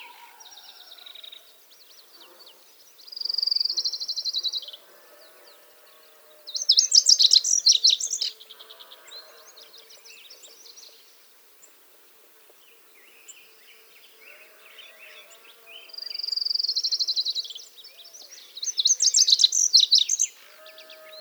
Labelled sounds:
Lazuli Bunting (Passerina amoena)
- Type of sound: song